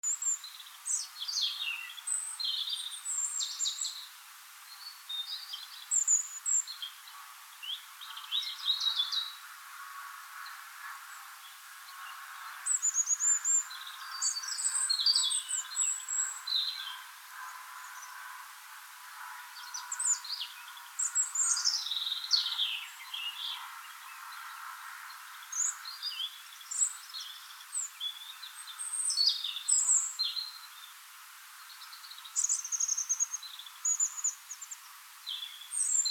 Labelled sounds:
European Robin (Erithacus rubecula)
- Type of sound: call, song
- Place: augsburg-siebentischwald-ehem. behringer hof, Germany
- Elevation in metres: 500
- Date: 2017-03-28 16:00